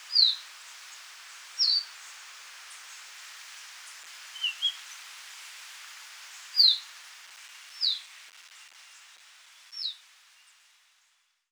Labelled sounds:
Thick-billed Euphonia (Euphonia laniirostris)